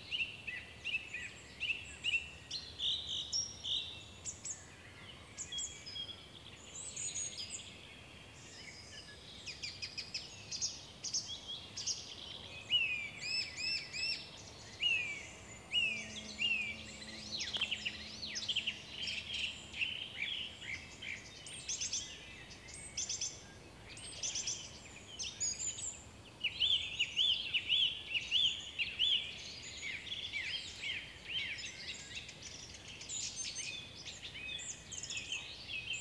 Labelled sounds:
Song Thrush (Turdus philomelos)
- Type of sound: song